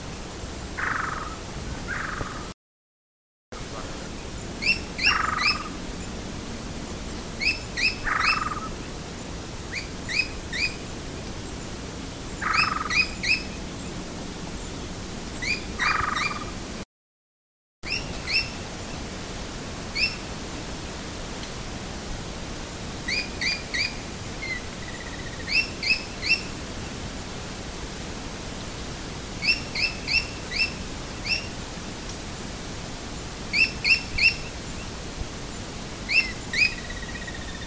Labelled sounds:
Northern White-fringed Antwren (Formicivora intermedia)